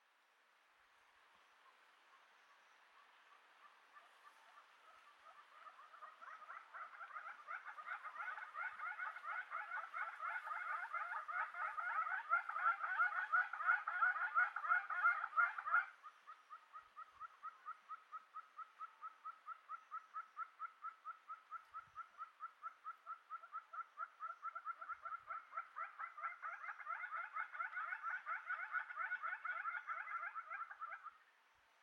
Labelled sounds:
Western Red-billed Hornbill (Tockus kempi)
- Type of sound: song
- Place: Simal, Fatick, Senegal
- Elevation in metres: 10
- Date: 2015-05-01 18:30
- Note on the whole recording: 2 birds duetting shortly before dusk